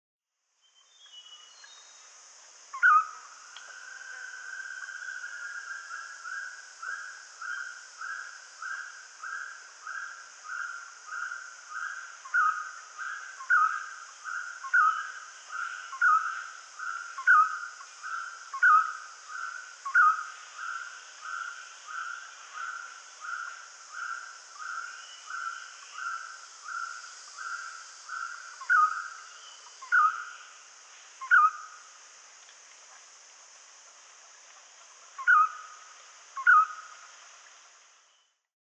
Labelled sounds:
Yellow-fronted Barbet (Psilopogon flavifrons)
- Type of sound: call, song
- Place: Kitulgala Kelani Forest reserve, Sri Lanka
- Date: 2016-03-20 16:00